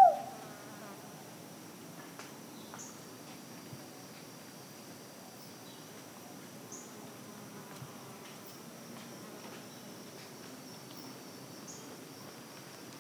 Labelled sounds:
Sultan's Cuckoo-Dove (Macropygia doreya)
- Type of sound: song